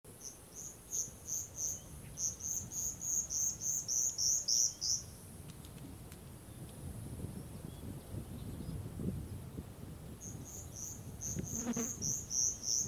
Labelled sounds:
Cyprus Wheatear (Oenanthe cypriaca)
- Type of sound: call, song
- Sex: male
- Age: adult
- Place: Peyia, Paphos, Cyprus
- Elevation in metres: 130
- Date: 2022-05-26 08:30
- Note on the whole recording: From a telephone wire. Some wind at the beginning. Jackdaw at 0:32 Cetti's W. at 2:12, Sardinian W. at 2:20, Magpie at 2:22 and 2.27